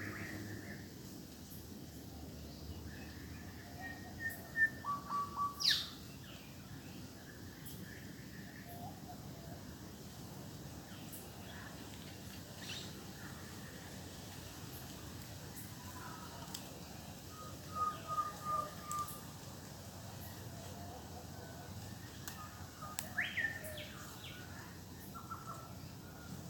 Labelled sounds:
Arafura Shrikethrush (Colluricincla megarhyncha)
- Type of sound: song